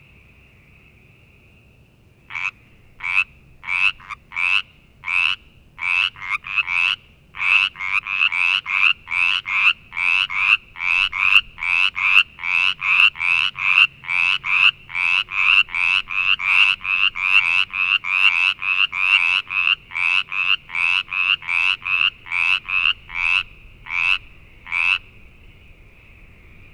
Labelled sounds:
Collinses' Mountain Chorus Frog (Pseudacris collinsorum)
- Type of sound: advertisement call
- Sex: male
- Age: adult
- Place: FS 258, Bankhead National Forest, Winston County, Alabama, United States
- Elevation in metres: 260
- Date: 2023-02-08 10:30
- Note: Small breeding congregation at vernal pool in open pine woodland